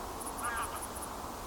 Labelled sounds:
Greylag Goose (Anser anser)
- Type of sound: nocturnal flight call
- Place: bernissart, Belgium
- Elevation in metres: 20
- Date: 2020-08-31 22:30
- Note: Sound trap EM172 + ZOOM H5, +10dB HP Filter 1000Hz, -6dB